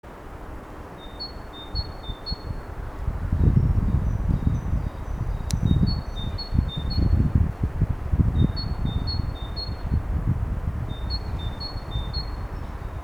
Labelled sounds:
Great Tit (Parus major)
- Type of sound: song
- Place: Cheboksary, gorod Cheboksary, Республика Чувашская - Чувашия, Russian Federation
- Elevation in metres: 190
- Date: 2016-03-13 12:30